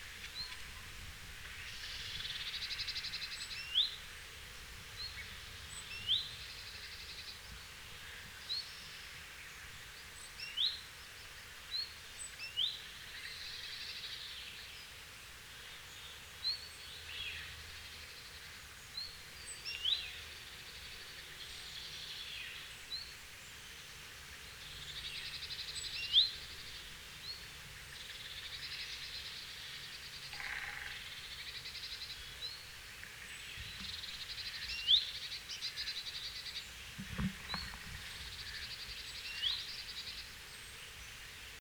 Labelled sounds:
Great Tit (Parus major)